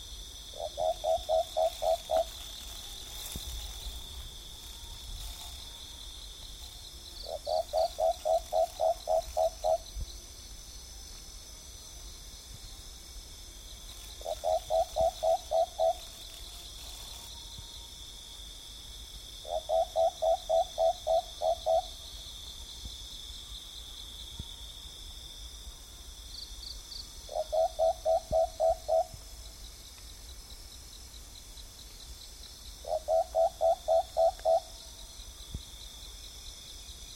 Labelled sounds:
Alor Boobook (Ninox plesseni)
- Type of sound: song